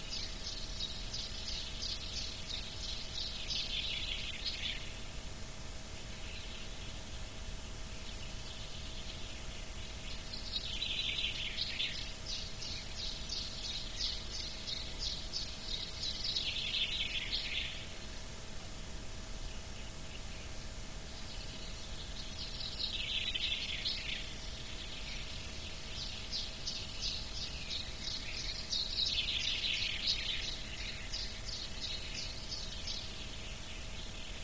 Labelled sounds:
Common Chiffchaff (Phylloscopus collybita)
- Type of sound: song